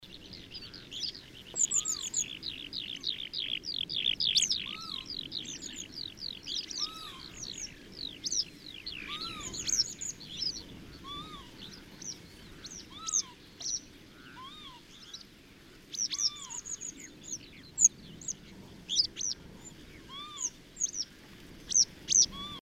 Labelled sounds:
Eastern Yellow Wagtail (Motacilla tschutschensis)
- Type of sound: call, flight call, song
- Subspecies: macronyx
- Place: Sangiin Dalai Lake, Mongolia
- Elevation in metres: 650
- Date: 2015-06-13 14:00